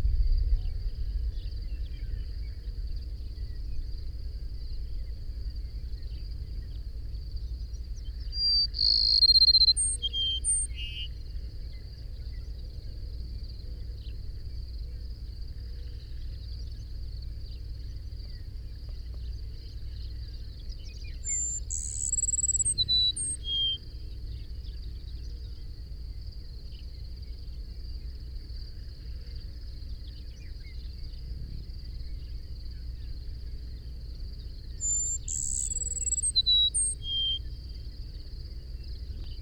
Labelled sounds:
Cassin's Sparrow (Peucaea cassinii)
- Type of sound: song